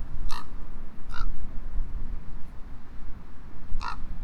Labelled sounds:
Northern Raven (Corvus corax)
- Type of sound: call
- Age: adult
- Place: Cylch-y-Garn (near Rhyd-wyn), Isle of Anglesey, Wales, United Kingdom
- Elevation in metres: 10
- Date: 2022-06-19 14:19